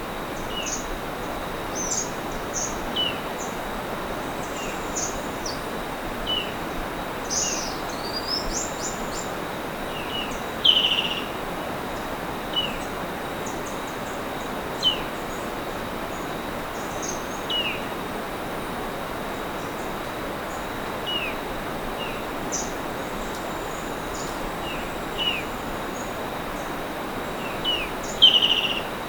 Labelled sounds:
Variegated Bristle Tyrant (Pogonotriccus poecilotis)
- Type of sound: call
- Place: Parque Regional Barbas-Bremen, Filandia, Quindio. Sector Barbas, Colombia
- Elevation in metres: 1800
- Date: 2007-11-18 06:40
- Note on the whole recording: Ref OHM008A 2310. En interior de bosque. Vocalización Natural. Bosque montano bajo